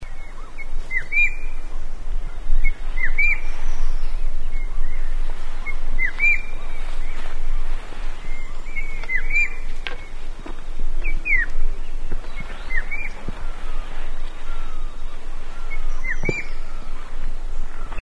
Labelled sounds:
Black-headed Shrike-babbler (Pteruthius rufiventer)
- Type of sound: song
- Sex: male
- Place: Bombdila Pass, Arunachal Pradesh, India
- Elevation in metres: 2300
- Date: 2011-04-13 11:00